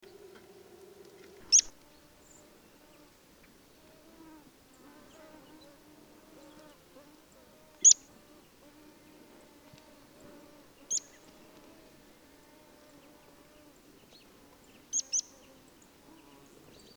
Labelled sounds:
Meadow Pipit (Anthus pratensis)
- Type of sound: call
- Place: Tivedens National Park, Västergötland, Sweden
- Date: 2010-09-11 08:56